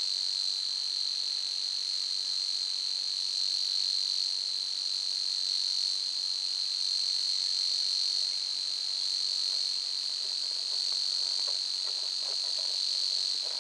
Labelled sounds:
Savi's Warbler (Locustella luscinioides)